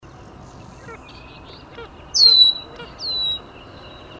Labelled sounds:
Wilson's Phalarope (Phalaropus tricolor)
- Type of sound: call
- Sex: female
- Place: Rocky View County, Division No. 6, Alberta, Canada
- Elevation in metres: 1300
- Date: 2014-06-09 06:31
- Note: calls of adult female